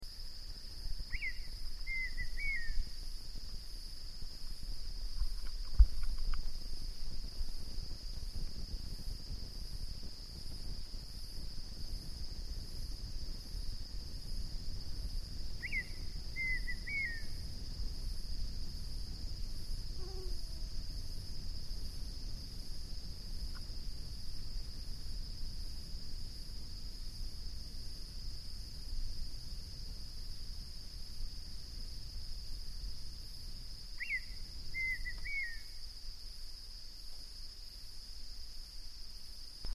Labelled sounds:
Red-winged Tinamou (Rhynchotus rufescens)
- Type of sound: song
- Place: Reserva Natural Rincón de Santa María. Ituzaingó, Corrientes, Argentina
- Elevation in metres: 90
- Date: 2015-06-09 16:30
- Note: En pastizal alto